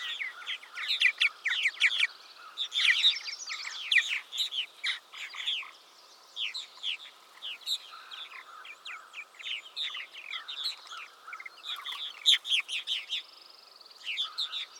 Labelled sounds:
Purple Martin (Progne subis)